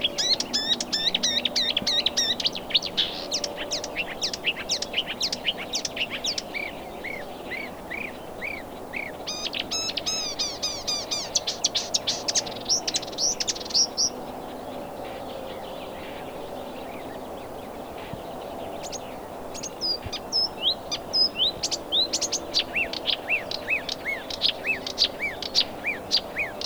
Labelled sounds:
Marsh Warbler (Acrocephalus palustris)
- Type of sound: song